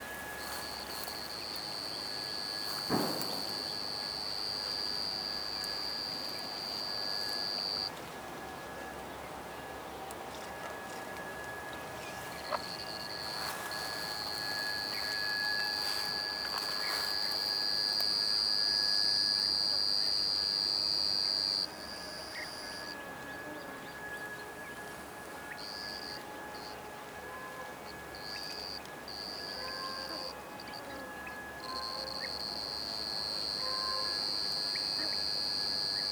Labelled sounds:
Striped Marsh-cricket (Pteronemobius lineolatus)
- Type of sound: calling song
- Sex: male
- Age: adult
- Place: (Extremadura - Cáceres); 2 km W of Miajadas, 2016-07-01 loc 1, Spain
- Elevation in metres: 285
- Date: 2016-07-01 13:12